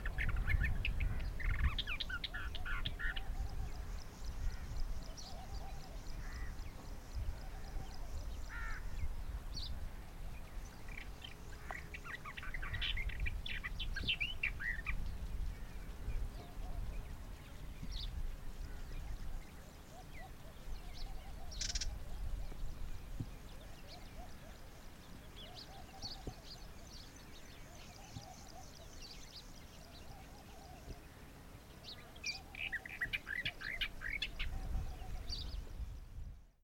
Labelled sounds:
Eastern Orphean Warbler (Curruca crassirostris)
- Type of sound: song